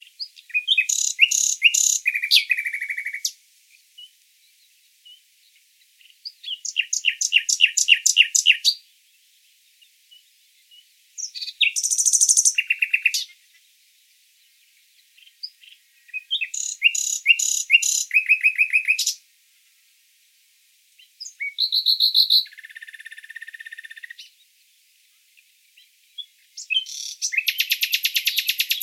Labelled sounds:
Common Nightingale (Luscinia megarhynchos)
- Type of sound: song
- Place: Bloemendaal, Bloemendaal, North Holland, Netherlands
- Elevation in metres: 10
- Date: 2014-05-19 06:00